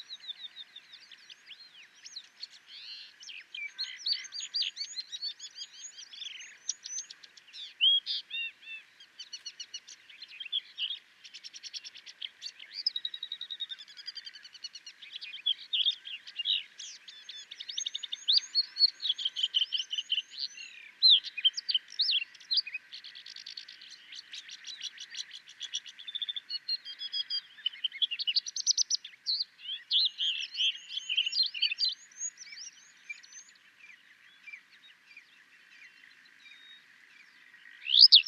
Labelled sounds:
Sykes's Lark (Galerida deva)
- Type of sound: song